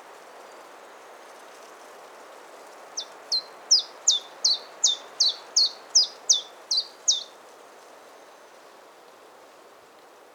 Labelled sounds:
Common Chiffchaff (Phylloscopus collybita)
- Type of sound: song